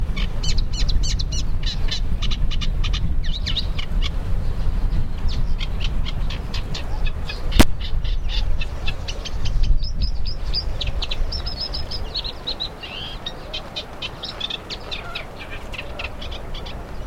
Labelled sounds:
African Reed Warbler (Acrocephalus baeticatus)
- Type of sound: song
- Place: Windhoek, Namibia
- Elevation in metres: 1700
- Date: 2016-10-17 15:30